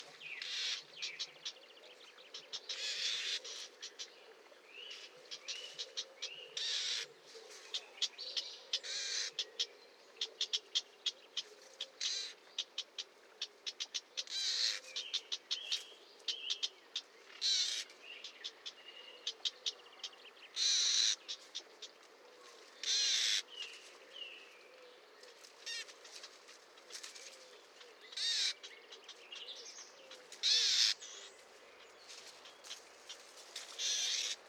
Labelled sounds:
Marsh Warbler (Acrocephalus palustris)
- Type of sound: alarm call, call, nasal calls
- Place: Gif-sur-Yvette, Essonne, Île-de-France, France
- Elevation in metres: 70
- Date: 2020-06-23 21:00